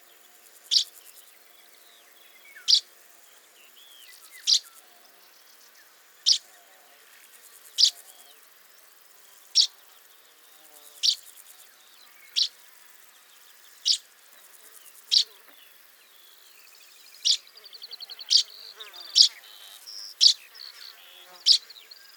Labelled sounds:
Eurasian Tree Sparrow (Passer montanus)
- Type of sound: call